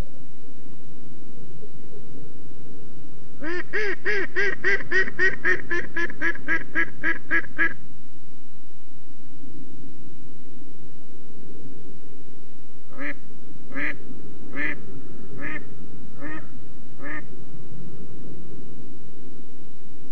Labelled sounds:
Mallard (Anas platyrhynchos)
- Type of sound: call